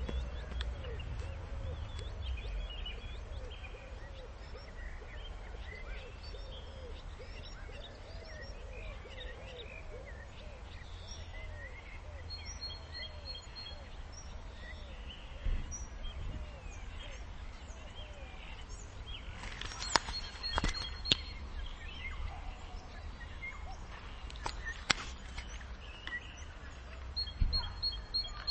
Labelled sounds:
Great Tit (Parus major)
- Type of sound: song